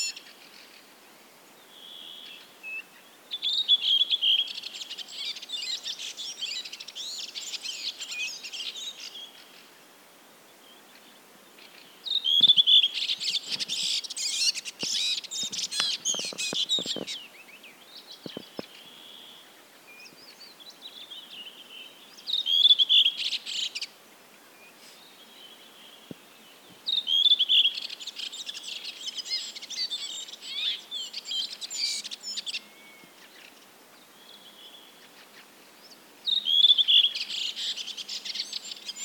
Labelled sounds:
Redwing (Turdus iliacus)
- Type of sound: song